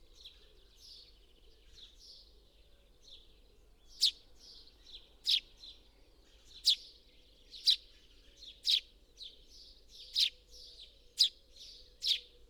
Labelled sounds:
Eurasian Tree Sparrow (Passer montanus)
- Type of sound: call